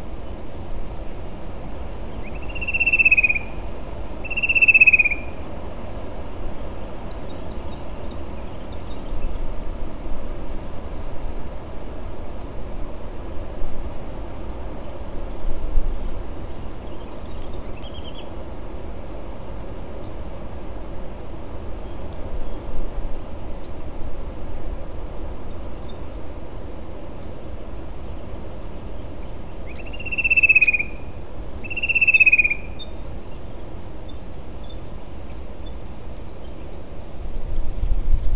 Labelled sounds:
Fan-tailed Cuckoo (Cacomantis flabelliformis)
- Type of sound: song